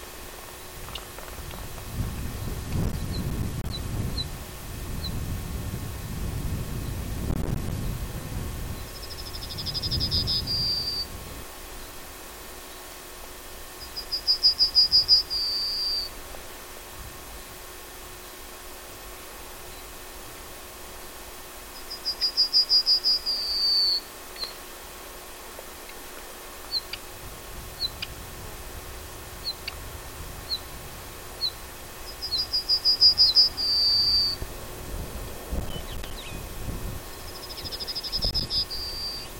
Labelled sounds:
Pine Bunting (Emberiza leucocephalos)
- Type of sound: song